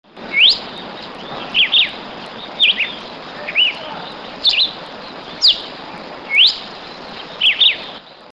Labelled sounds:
Red-cowled Cardinal (Paroaria dominicana)
- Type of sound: song
- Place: Parque Ibirapuera, São Paulo, SP, Brazil
- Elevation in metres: 760
- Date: 2008-11-13 09:00
- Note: species is of its area of original occurrence. This was introduced in some parks of São Paulo. Since this species is pursued traffics by it of wild animals, some individuals also is deriving of captivity escape. a small population exists that if reproduces in this locality